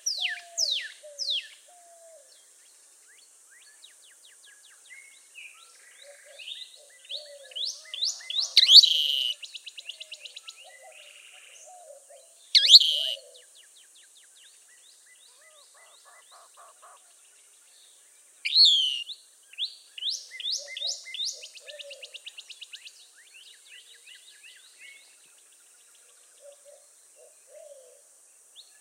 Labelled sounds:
Thick-billed Kingbird (Tyrannus crassirostris)
- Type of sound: call